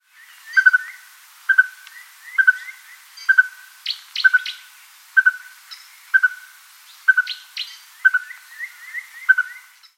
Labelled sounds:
Red-fronted Tinkerbird (Pogoniulus pusillus)
- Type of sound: call
- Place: Port Alfred, Eastern Cape, South Africa
- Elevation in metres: 0
- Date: 2017-02-04 05:50